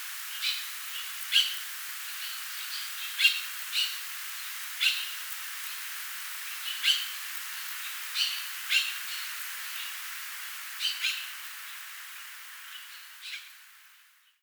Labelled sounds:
Austral Thrush (Turdus falcklandii)